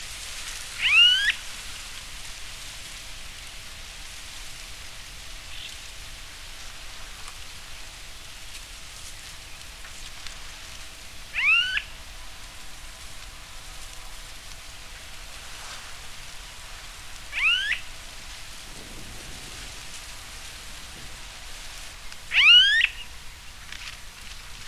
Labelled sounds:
Smooth-billed Ani (Crotophaga ani)
- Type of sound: call
- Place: Chapada dos Guimaraes, Mato Grosso, Brazil
- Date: 2005-07-19 14:00
- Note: ID certainty 100%. (Archiv. tape 371 side A track 53 seq. A)